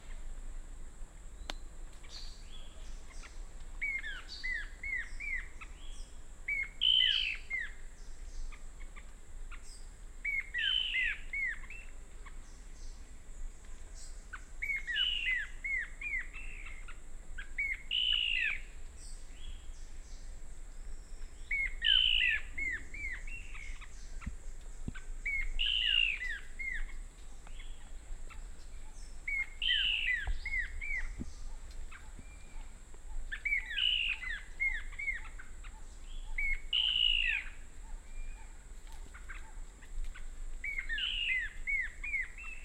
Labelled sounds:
Riparian Antbird (Cercomacroides fuscicauda)
- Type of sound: call, duet, song
- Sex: female, male
- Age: adult
- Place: Area Protegida y Reserva Natural Aquicuana, Bolivia
- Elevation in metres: 140
- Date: 2021-08-30 15:22
- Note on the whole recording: This time the male makes the climbing notes and the female makes the scream/call as far we were able to observe